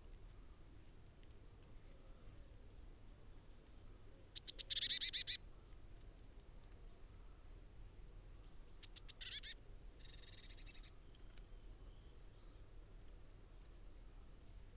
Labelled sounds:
Eurasian Blue Tit (Cyanistes caeruleus)
- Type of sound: call